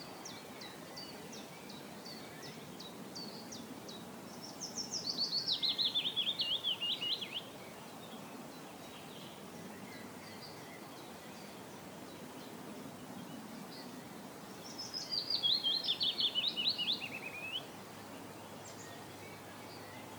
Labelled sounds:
Willow Warbler (Phylloscopus trochilus)
- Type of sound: song